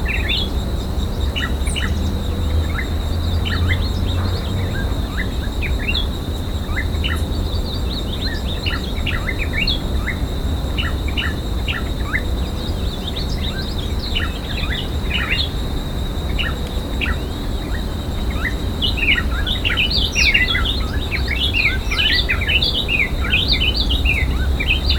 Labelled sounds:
Long-billed Wren (Cantorchilus longirostris)